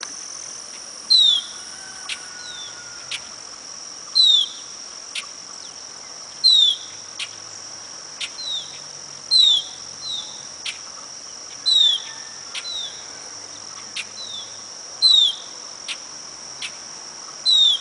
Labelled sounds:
Greyish Baywing (Agelaioides badius)
- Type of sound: call
- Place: Campus UFPel, Capão do Leão, Rio Grande do Sul, Brazil
- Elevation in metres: 17
- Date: 2009-04-17